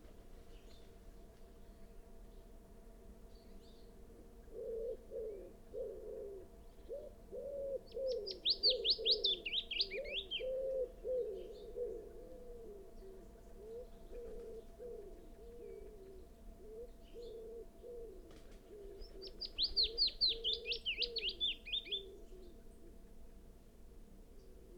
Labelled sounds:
Willow Warbler (Phylloscopus trochilus)
- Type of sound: song